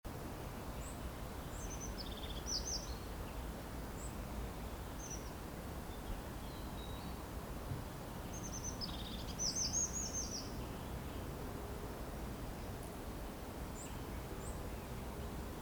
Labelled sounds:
European Crested Tit (Lophophanes cristatus)
- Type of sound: song
- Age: adult
- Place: Lörrach (near Fröhnd), Freiburg, Baden-Württemberg, Germany
- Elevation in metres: 750
- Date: 2021-03-24 08:58
- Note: recording device Sony PCM-A10 no filtering deciduous forest with some conifers clear sky